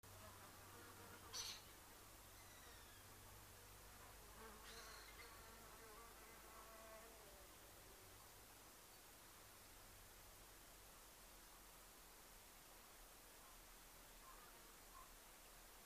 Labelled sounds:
Lesser Kestrel (Falco naumanni)
- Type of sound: call, flight call
- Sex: female, male
- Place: la lantejuela, sevilla, andalucía, Spain
- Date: 2016-03-17
- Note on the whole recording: Parte 15 de 15. Grabación realizada en una sala de un cortijo semiderrumbado en la que al menos se están disputando 4 huecos donde criar. En este momento las parejas se acaban de formar y se están haciendo con los sitios de nidificación, por lo cual hay frecuentes peleas. También se escuchan ceremonias de cortejo y cópulas. Una pareja de abubillas también ronda la zona, y algunas grajillas, éstas últimas desacostumbradamente silentes. La zona de la Lantejuela cuenta con bastantes cortijos en ruinas rodeados de olivar de secano y trigales que son un importante reducto para estos falcónidos